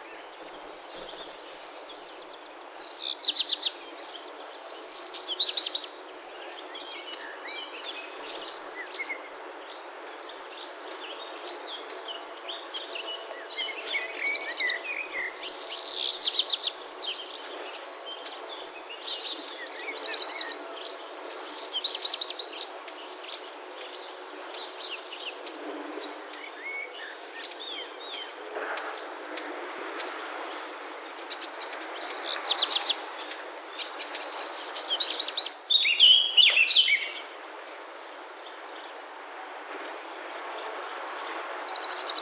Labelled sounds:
Black Redstart (Phoenicurus ochruros)
- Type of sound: song